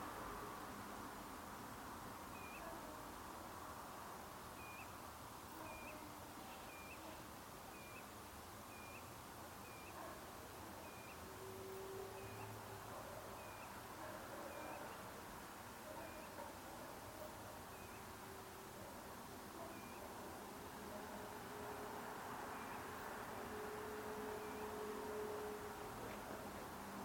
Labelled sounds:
Common Ringed Plover (Charadrius hiaticula)
- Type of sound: call, flight call, nocturnal flight call
- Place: Bidasoaldea (near Hondarribia), Gipuzkoa, Euskadi, Spain
- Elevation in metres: 10
- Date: 2021-09-22 23:30